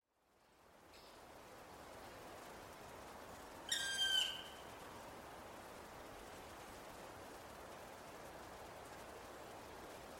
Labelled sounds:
Black Woodpecker (Dryocopus martius)
- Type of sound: call
- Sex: female
- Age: adult
- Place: Mt. Subasio Regional Park, Umbria Region, Italy
- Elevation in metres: 1000
- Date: 2021-12-16 10:30
- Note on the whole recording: "Much rarer than elsewhere is the black woodpecker in the Appennines. I have a confounded recollection that in 1847, being me in the Umbria, to me was brought an individual killed in a wood of Mount Subasio, near Assisi". So wrote in 1872 the great italian ornithologist Tommaso Salvadori. After 174 years it was up to me finding another one on this mountain. In total this should be the fifth record of the species for the Umbria region, but could be even the first since there are doubts about the previous four (Salvadori himself admitted having a "confounded recollection"). Moreover a great sighting too. In fact the bird, a female, was close and for a long time, intent to demolish a spruce's bark